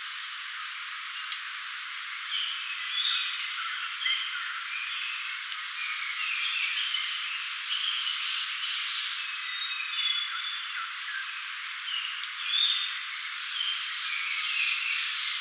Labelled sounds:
Swynnerton's Robin (Swynnertonia swynnertoni)